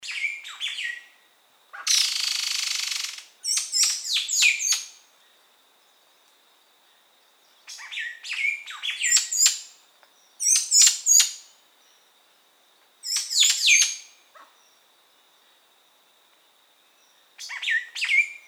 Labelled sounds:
Malia (Malia grata)
- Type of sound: call
- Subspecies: stresemanni
- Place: Wolo, Kolaka Regency, South East Sulawesi, Indonesia
- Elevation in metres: 2000
- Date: 2018-09-18 09:36